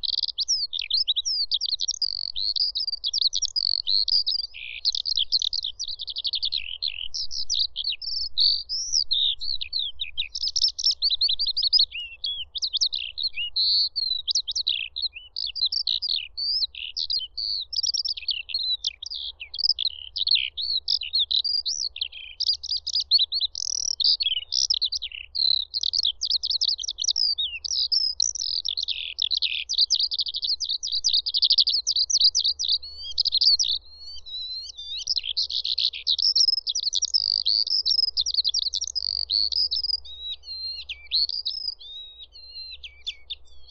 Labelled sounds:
Eurasian Skylark (Alauda arvensis)
- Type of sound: song